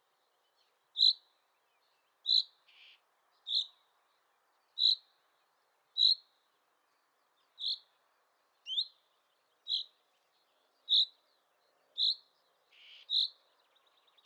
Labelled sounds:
Common Chaffinch (Fringilla coelebs)